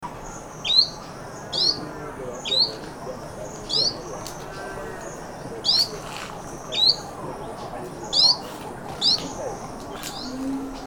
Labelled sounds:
Red-billed Firefinch (Lagonosticta senegala)
- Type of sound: call
- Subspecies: senegala
- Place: Sikasso, Sikasso, Sikasso Region, Mali
- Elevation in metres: 340
- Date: 2015-10-06 17:53
- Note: Urban fringe, not far from a water feeder canal to some farm fields